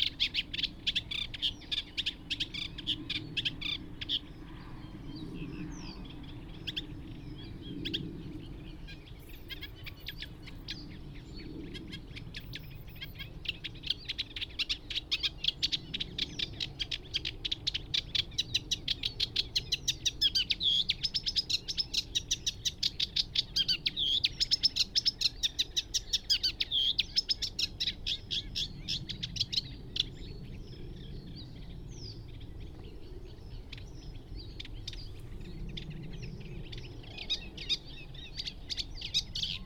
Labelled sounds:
Eurasian Reed Warbler (Acrocephalus scirpaceus)
- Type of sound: song